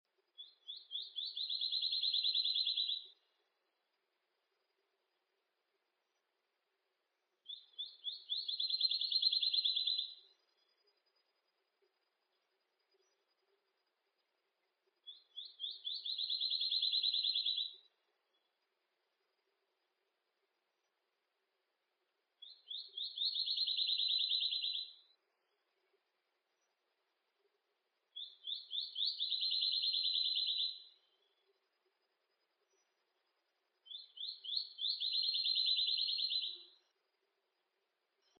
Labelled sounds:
Rose-breasted Chat (Granatellus pelzelni)
- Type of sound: song
- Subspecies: pelzelni
- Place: Floresta Ombrófila de Transição, Mata da Água Fria, Guaraí, Tocantins, Brazil
- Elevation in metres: 280
- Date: 2014-03-20 09:30
- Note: Individual Male